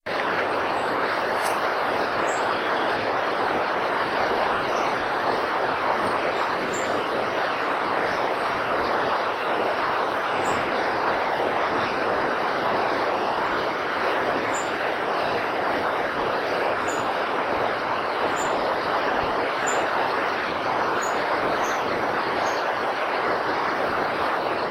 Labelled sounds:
White-browed Foliage-gleaner (Anabacerthia amaurotis)
- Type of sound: call
- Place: Orleans, Santa Catarina, Brazil
- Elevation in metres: 1000
- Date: 2014-03-09 08:00